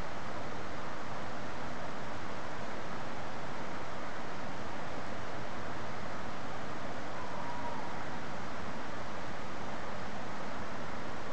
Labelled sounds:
Tawny Owl (Strix aluco)